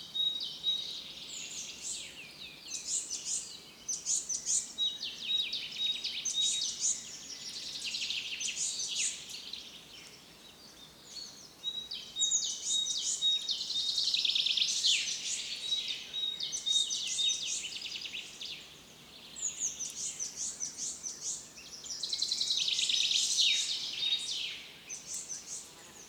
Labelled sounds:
Great Tit (Parus major)
- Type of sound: song